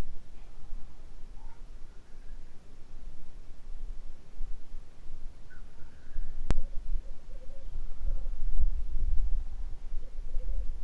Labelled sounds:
Black Grouse (Lyrurus tetrix)